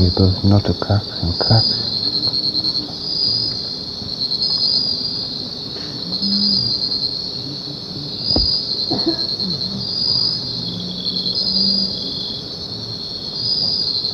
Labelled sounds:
Salvin's Curassow (Mitu salvini)
- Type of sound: song